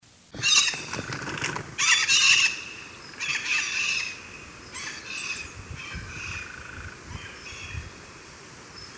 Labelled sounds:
Golden-plumed Parakeet (Leptosittaca branickii)
- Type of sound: flight call
- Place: Zamora-Chinchipe: Quebrada Calderón, upper Río Isimanchi, Cordillera Las Lagunillas, Ecuador
- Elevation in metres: 3050
- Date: 1992-11-13 7:00